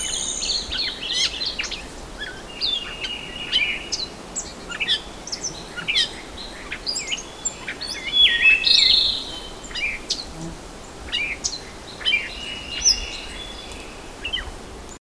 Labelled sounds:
Grey Catbird (Dumetella carolinensis)
- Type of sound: song